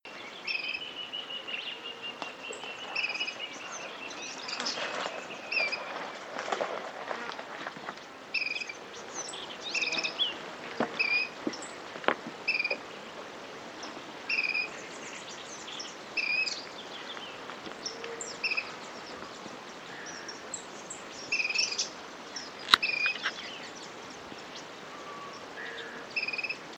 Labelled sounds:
Tumbes Tyrant (Tumbezia salvini)
- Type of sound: song
- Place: Chaparri Lodge, Lambayeque, Peru
- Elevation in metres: 400
- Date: 2011-01-17 10:00